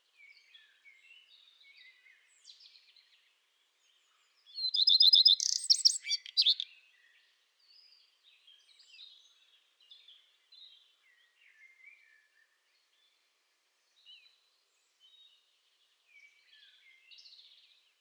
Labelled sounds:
Common Redstart (Phoenicurus phoenicurus)
- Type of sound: song